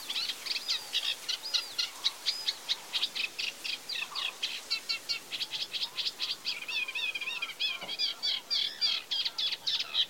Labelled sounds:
Eurasian Reed Warbler (Acrocephalus scirpaceus)
- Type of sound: song